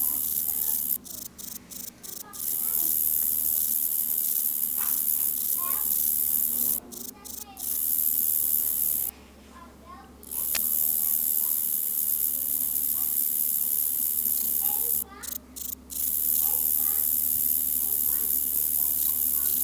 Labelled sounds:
Grey Bush-Cricket (Platycleis albopunctata)
- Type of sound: calling song